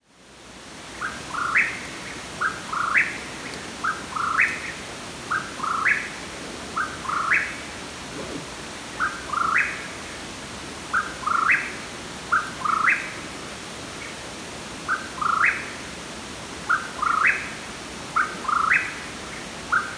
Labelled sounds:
Mexican Whip-poor-will (Antrostomus arizonae)
- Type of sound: song
- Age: adult
- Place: Idelwilde Campground, Cochise County, Arizona, United States
- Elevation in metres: 1500
- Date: 2021-04-28 1:01
- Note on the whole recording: natural vocalization from two birds. Started singing two hours earlier, took a break, started at 1:01 AM, and lastly sang at 4:30 AM. They would start from one perch, sing a while, fly to a second perch and sing, then go quiet